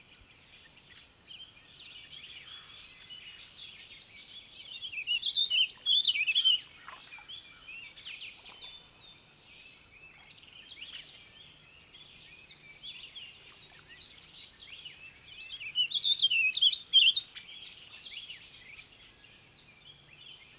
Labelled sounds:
Warbling Vireo (Vireo gilvus)
- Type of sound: song